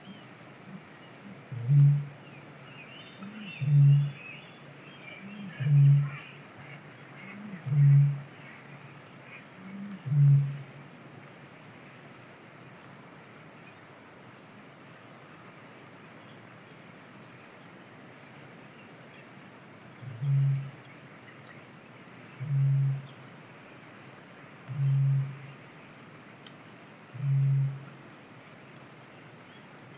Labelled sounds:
Eurasian Bittern (Botaurus stellaris)
- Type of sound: song
- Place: Gmina Lubasz (near Krucz), Czarnków-Trzcianka County, Greater Poland Voivodeship, Poland
- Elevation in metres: 60
- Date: 2022-04-03 19:00